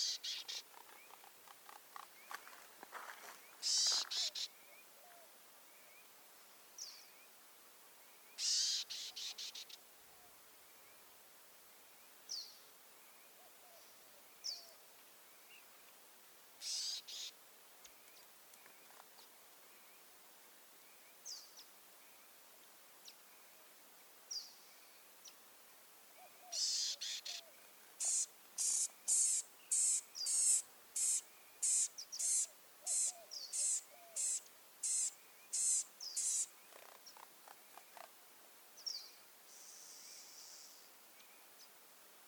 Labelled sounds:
Black-tailed Gnatcatcher (Polioptila melanura)
- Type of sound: call